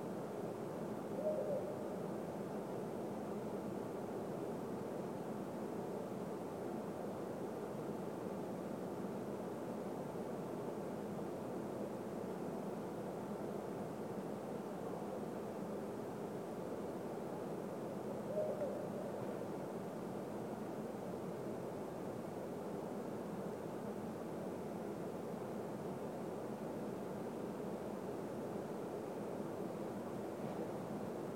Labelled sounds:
Himalayan Owl (Strix nivicolum)
- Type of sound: song